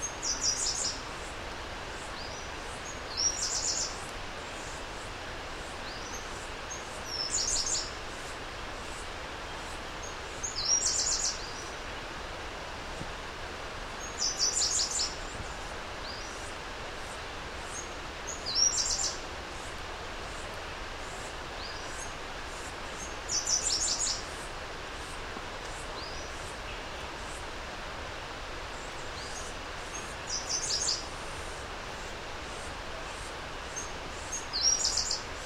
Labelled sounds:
Rufous-capped Brushfinch (Atlapetes pileatus)